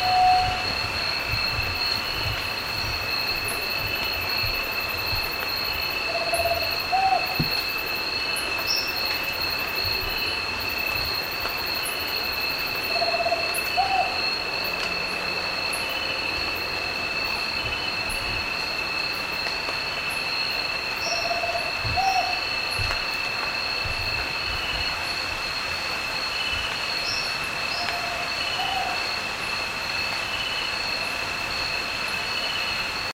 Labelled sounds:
Tropical Screech Owl (Megascops choliba)
- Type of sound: song